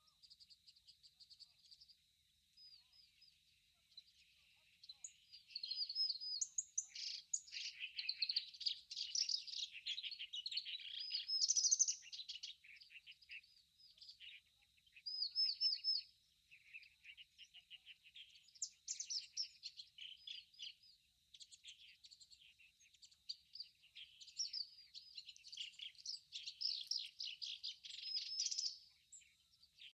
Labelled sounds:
Black-browed Reed Warbler (Acrocephalus bistrigiceps)
- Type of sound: song